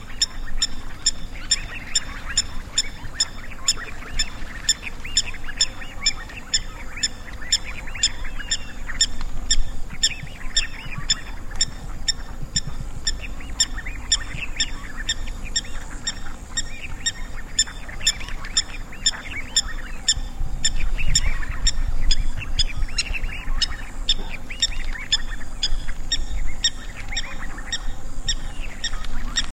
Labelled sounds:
Blacksmith Lapwing (Vanellus armatus)
- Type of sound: song